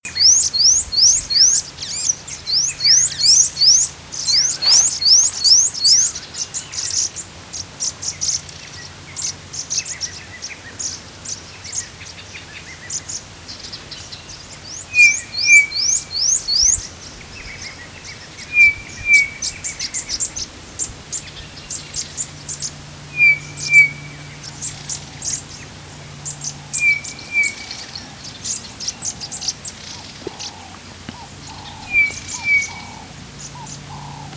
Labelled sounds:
Cape Penduline Tit (Anthoscopus minutus)
- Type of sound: call, song
- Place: Grahamstown, Western District, Eastern Cape, South Africa
- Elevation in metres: 650
- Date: 2015-06-06 10:30
- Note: Calls given by a group of about 20 birds in response to playback. Volume increased slightly. The birds were happily feeding in a large Acacia karoo whilst giving these calls